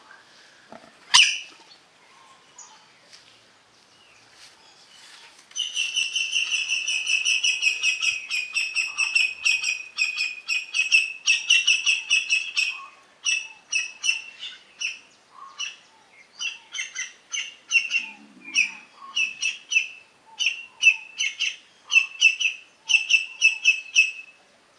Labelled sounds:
Campo Flicker (Colaptes campestris)
- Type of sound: alarm call
- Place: Taquaral de Goiás, Taquaral de Goiás, Goiás, Brazil
- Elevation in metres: 750
- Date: 2022-01-27 12:12